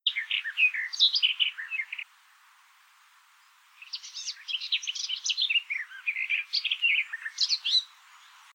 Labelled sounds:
Garden Warbler (Sylvia borin)
- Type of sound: song
- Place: Westbroek, De Bilt, Utrecht, Netherlands
- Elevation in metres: 0
- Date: 2013-06-15 17:28